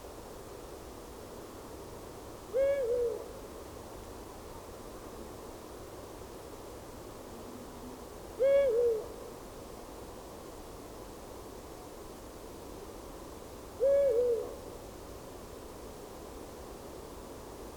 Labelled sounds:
Eurasian Eagle-Owl (Bubo bubo)
- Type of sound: song
- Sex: female
- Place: Tjele, Viborg Municipality, Central Denmark Region, Denmark
- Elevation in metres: 10
- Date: 2022-01-18 20:30